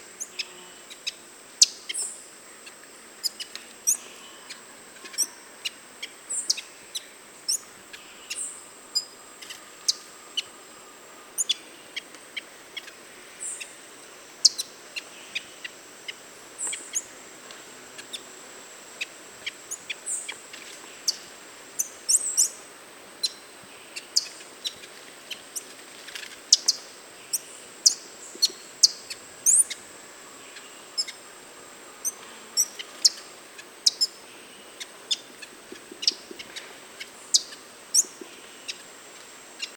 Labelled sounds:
Paradise Tanager (Tangara chilensis)
- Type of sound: call